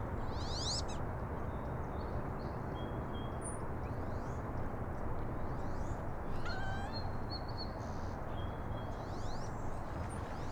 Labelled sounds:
Wood Duck (Aix sponsa)
- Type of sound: call
- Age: adult
- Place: Burnaby Lake Regional Park, British Columbia, Canada
- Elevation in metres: 10
- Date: 2019-11-11 09:00